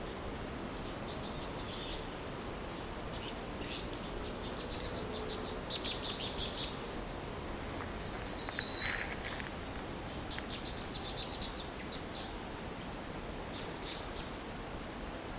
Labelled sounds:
White-rimmed Warbler (Myiothlypis leucoblephara)
- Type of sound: call, song
- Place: Parque Provincial Araucaria, San Pedro, Misiones, Argentina
- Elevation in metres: 550
- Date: 2019-03-20 17:50